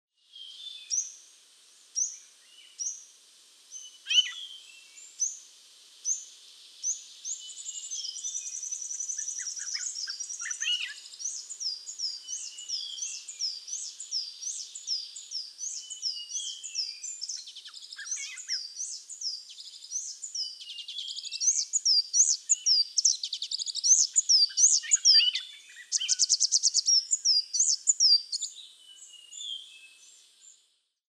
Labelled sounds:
Forest Double-collared Sunbird (Cinnyris fuelleborni)
- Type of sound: call, song
- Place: Chowo forest, Nyika NP, Zambia
- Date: 2017-12-09 08:00